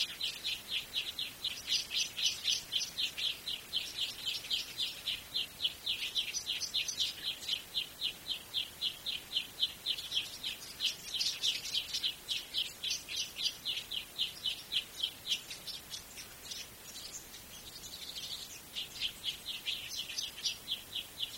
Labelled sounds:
Grey-breasted Spiderhunter (Arachnothera modesta)